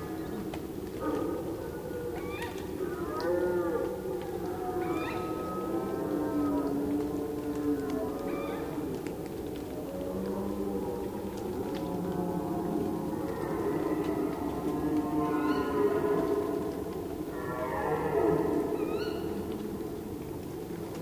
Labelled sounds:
Tawny Owl (Strix aluco)